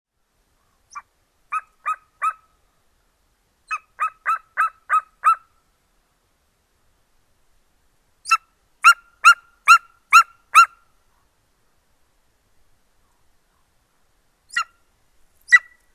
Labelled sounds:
Golden Eagle (Aquila chrysaetos)
- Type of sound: (copulation), call
- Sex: female, male
- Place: Soomaa National Park, Pärnu County, Estonia
- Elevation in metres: 20
- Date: 2018-03-18 09:05
- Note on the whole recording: Female on nest, sees male, calls and leaves. Then calls of both in background, with at 2:05 possibly the sound of copulation. Recorded from webcam Golden eagle (Klinšu ērglis), Soomaa National Park, Estonia